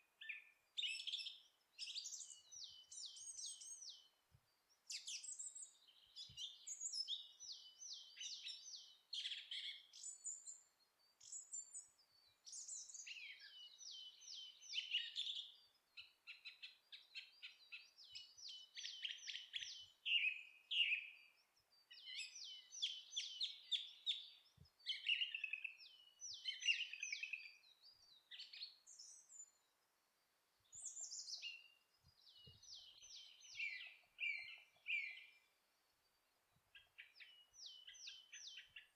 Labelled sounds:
Song Thrush (Turdus philomelos)
- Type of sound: song